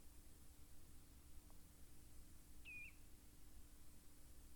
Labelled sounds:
Common Ringed Plover (Charadrius hiaticula)
- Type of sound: call, flight call, nocturnal flight call
- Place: Flamborough, East Riding of Yorkshire, England, United Kingdom
- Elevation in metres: 50
- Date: 2010-07-21 03:10